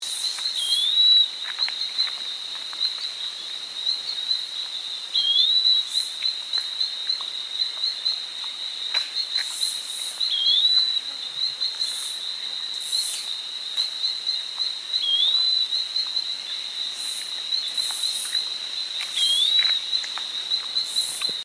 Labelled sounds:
Eastern Wood Pewee (Contopus virens)
- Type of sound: call
- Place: Serra Nova, Cristalino Jungle Lodge, Mato Grosso, Brazil
- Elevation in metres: 340
- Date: 2018-10-30 09:00